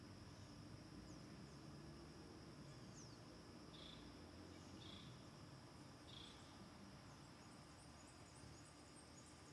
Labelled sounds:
Red-crowned Woodpecker (Melanerpes rubricapillus)
- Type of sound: call
- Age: adult
- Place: Pereira, Pereira, Risaralda, Colombia
- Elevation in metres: 1400
- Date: 2020-04-15 17:54